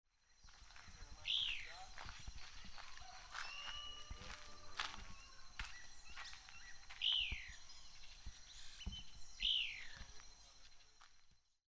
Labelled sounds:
Couch's Kingbird (Tyrannus couchii)
- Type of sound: call
- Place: Hopeville, Toledo District, Belize
- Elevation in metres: 10
- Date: 2016-12-05